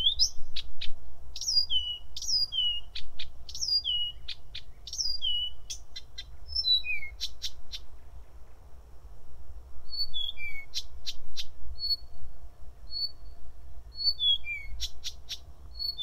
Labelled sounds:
Blyth's Reed Warbler (Acrocephalus dumetorum)